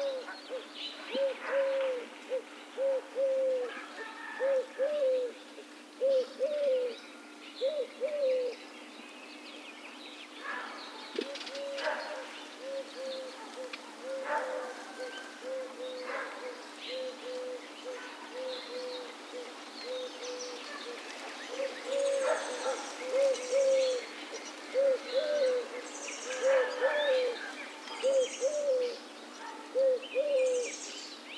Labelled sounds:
Eurasian Collared Dove (Streptopelia decaocto)